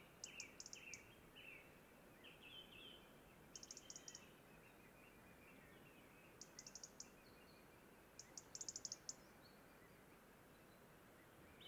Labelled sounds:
European Robin (Erithacus rubecula)
- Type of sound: call